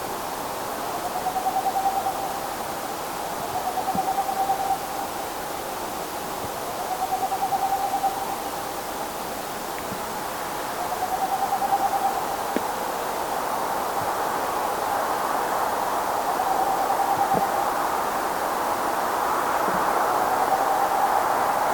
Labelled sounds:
Boreal Owl (Aegolius funereus)
- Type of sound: song